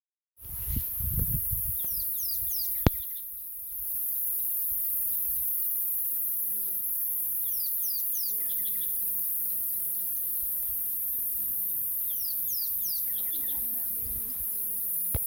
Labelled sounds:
Rattling Cisticola (Cisticola chiniana)
- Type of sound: call, song
- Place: Mogwase, Bojanala, North West, South Africa
- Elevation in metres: 1100
- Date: 2017-01-15 10:00
- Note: Bird was heard either here or in Pilanesberg NP...can't quite remember. The bird was in some large bushes if i recall correctly